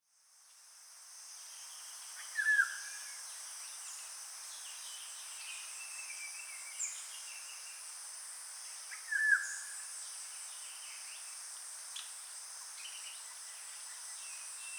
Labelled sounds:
Slender-billed Oriole (Oriolus tenuirostris)
- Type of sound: song
- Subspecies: tenuirostris
- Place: Chiang Dao Wildlife Sanctuary, Den Ya Khat substation, Chiang Dao District, Chiang Mai, Thailand
- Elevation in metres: 1100
- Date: 2022-04-12 09:00